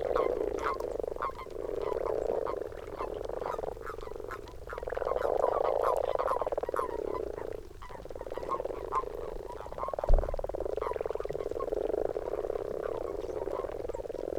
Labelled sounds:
Common Frog (Rana temporaria)
- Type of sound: advertisement call